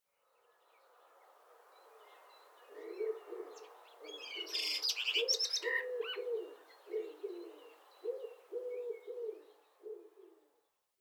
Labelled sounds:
Common Blackbird (Turdus merula)
- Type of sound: song
- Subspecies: merula
- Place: Hochdorf / Enz, Baden-Württemberg, Germany
- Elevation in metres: 360
- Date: 2022-03-20 07:40